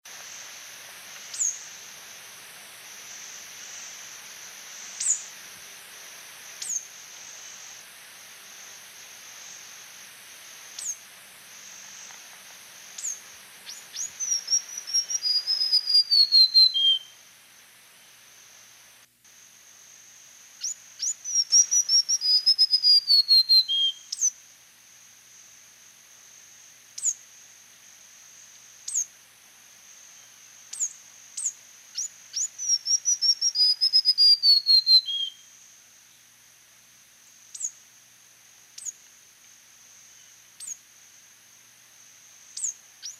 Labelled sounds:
White-rimmed Warbler (Myiothlypis leucoblephara)
- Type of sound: call,song
- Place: Cimento Rio Branco, Rio Branco do Sul, Paraná, Brazil
- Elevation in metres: 1020
- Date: 1995-02-17 9:50
- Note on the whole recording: DCB 063-11, natural and after play-back